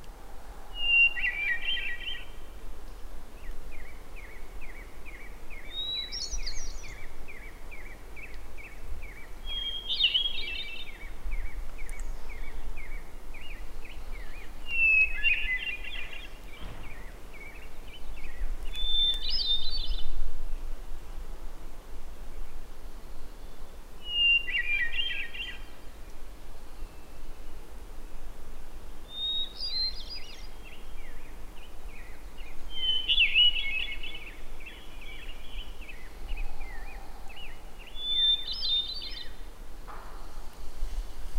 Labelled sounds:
Hermit Thrush (Catharus guttatus)
- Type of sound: song